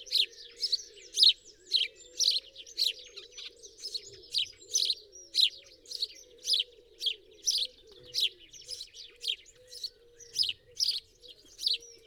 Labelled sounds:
House Sparrow (Passer domesticus)
- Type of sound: song